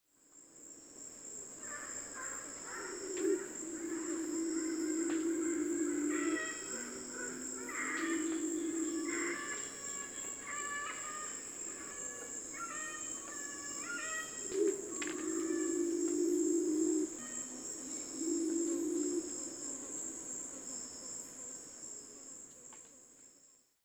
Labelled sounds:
Cinnamon-bellied Imperial Pigeon (Ducula basilica)
- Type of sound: song
- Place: Lolobata National Park, Binagara Halmahera, Indonesia
- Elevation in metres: 190
- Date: 2015-01-05 10:04